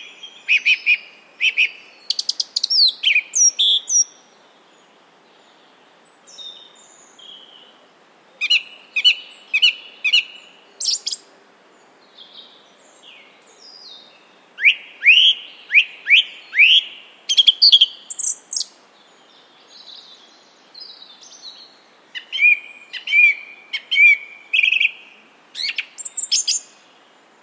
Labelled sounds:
Song Thrush (Turdus philomelos)
- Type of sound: song